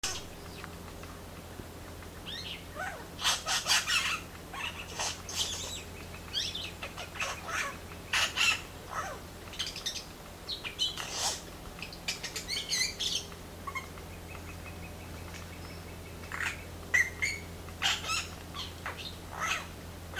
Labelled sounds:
Yellow-rumped Cacique (Cacicus cela)
- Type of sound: song
- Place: vereda El Delirio, Orocue, Casanare, Colombia
- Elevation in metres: 130
- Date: 2012-02-08 17:00